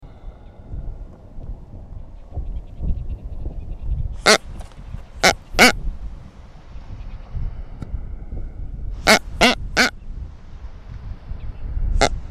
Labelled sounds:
Brown Booby (Sula leucogaster)
- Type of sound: call
- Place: Brazil Arquipelago de Fernando de Noronha, Pernambuco, Brazil
- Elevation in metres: 10
- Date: 2008-03-02 14:30